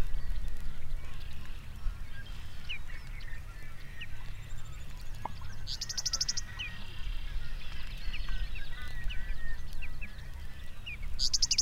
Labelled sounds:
Eastern Meadowlark (Sturnella magna)
- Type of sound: call